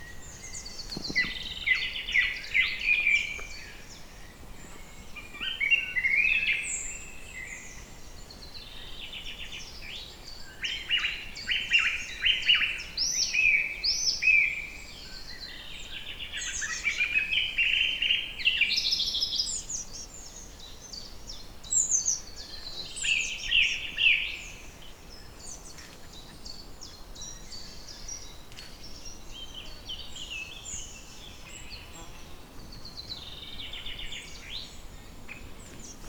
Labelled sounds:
Song Thrush (Turdus philomelos)
- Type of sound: song
- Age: adult
- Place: Arrondissement de Poitiers (near Vouillé), Vienne, Nouvelle-Aquitaine, France
- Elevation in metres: 140
- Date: 2023-06-16 13:00